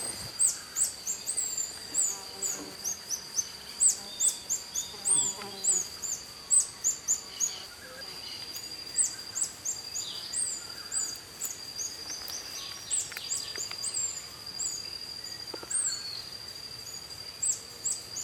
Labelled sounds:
Reddish Hermit (Phaethornis ruber)
- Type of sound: song
- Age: adult
- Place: Parque Estadual Altamiro de Moura Pacheco, Goianápolis, Goiás, Brazil
- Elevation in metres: 800
- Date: 2023-02-04 7:20
- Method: in the hand